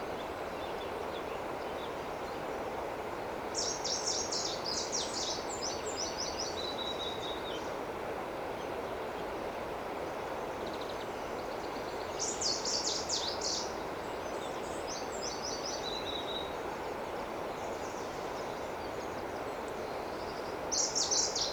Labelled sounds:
Green Warbler (Phylloscopus nitidus)